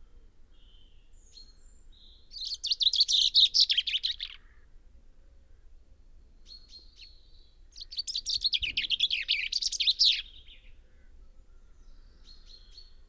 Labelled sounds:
Common Chaffinch (Fringilla coelebs)
- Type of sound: song